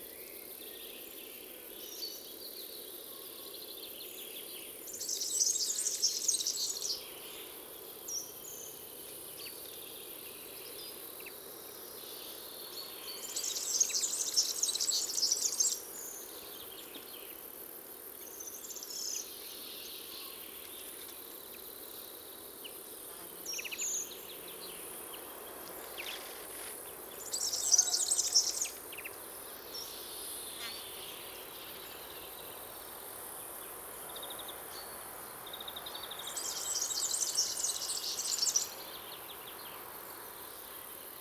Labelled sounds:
European Serin (Serinus serinus)
- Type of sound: song